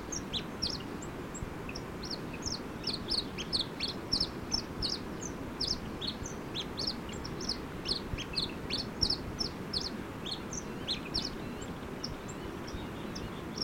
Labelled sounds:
Glossy Flowerpiercer (Diglossa lafresnayii)
- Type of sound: song